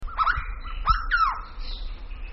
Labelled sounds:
Hooded Berryeater (Carpornis cucullata)
- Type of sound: song
- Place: Faz. Casa de Pedra Near intervales, Brazil
- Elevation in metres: 830
- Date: 2006-09-10 10:00